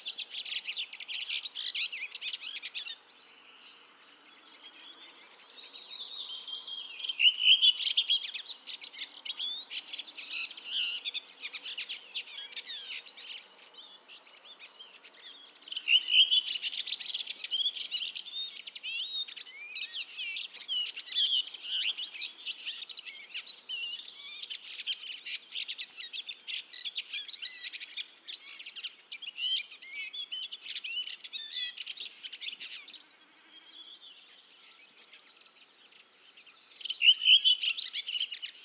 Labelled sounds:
Redwing (Turdus iliacus)
- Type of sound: song